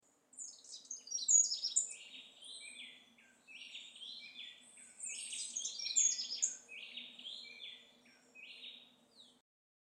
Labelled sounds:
Grey-breasted Wood Wren (Henicorhina leucophrys)
- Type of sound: song
- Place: Miramundo, Chalatenango., El Salvador
- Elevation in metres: 2200
- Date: 2014-08-06 08:00
- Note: There are two vocalizations of Rufous-browed Wren in the file. Bird's ID thanks to Oliver Komar